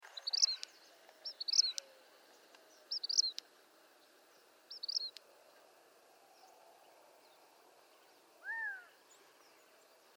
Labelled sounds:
Vermilion Flycatcher (Pyrocephalus obscurus)
- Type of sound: flight song, bill snaps
- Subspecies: flammeus
- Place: San Bernardino National Wildlife Refuge, Cochise County, Arizona, United States
- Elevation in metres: 1100
- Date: 2020-04-10 07:27